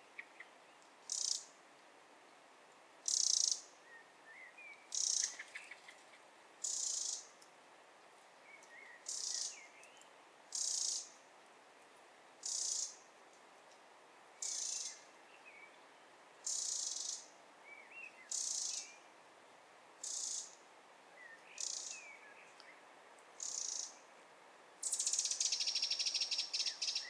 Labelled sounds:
Eurasian Wren (Troglodytes troglodytes)
- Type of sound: call